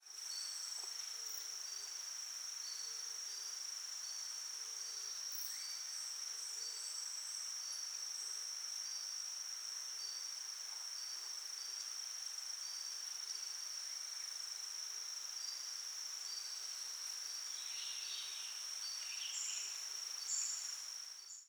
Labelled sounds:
Sakhalin Leaf Warbler (Phylloscopus borealoides)
- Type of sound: call
- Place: Chidiya Tapu Biological Park, South Andaman, India
- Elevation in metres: 40
- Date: 2022-12-11 12:00